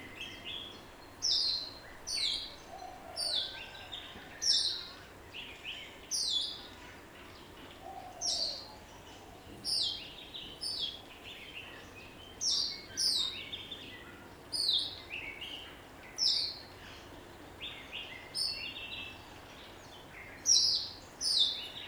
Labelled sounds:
Chestnut-flanked White-eye (Zosterops erythropleurus)
- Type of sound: call